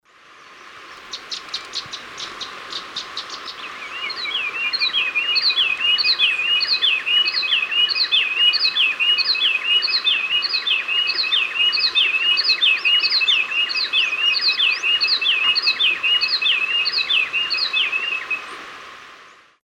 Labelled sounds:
Rufous Wren (Cinnycerthia unirufa)
- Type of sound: call, song
- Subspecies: unibrunnea
- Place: Pichincha: 1.5 km NW Papallacta Pass, Ecuador
- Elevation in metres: 3700